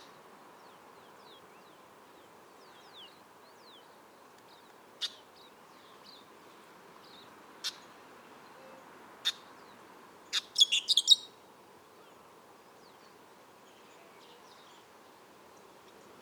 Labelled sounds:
Crescent Honeyeater (Phylidonyris pyrrhopterus)